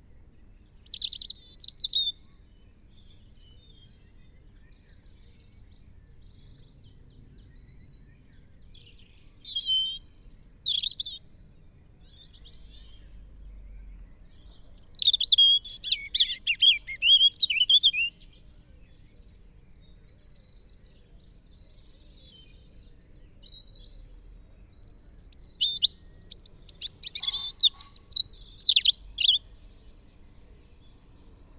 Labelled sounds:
European Robin (Erithacus rubecula)
- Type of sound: song